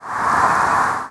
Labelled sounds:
Eurasian Whimbrel (Numenius phaeopus)
- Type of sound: nocturnal flight call
- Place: Bielefeld, North Rhine-Westphalia, Germany
- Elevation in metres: 110
- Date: 2020-08-28 03:37
- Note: NocMic (Olympus LS-3 & 2x Primo EM 172)